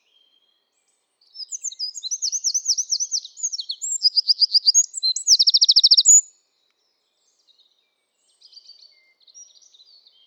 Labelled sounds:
Eurasian Wren (Troglodytes troglodytes)
- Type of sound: song
- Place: Ville-d'Avray, Hauts-de-Seine, Île-de-France, France
- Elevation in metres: 130
- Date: 2020-03-19 06:30